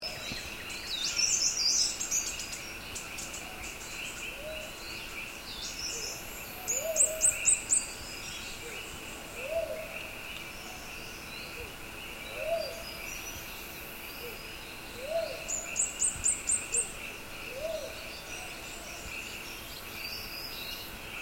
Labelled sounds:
Philippine Cuckoo-Dove (Macropygia tenuirostris)
- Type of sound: song
- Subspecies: tenuirostris
- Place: Negros; Mt. Canlaon, Philippines
- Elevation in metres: 1400
- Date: 2010-05-03
- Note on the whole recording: Previously published on AVoCet as AV10694. Certainty: 100%. ID determined by: not specifically indicated; recordist normally sees birds recorded and indicates if any question. GPS: estimate from Google Earth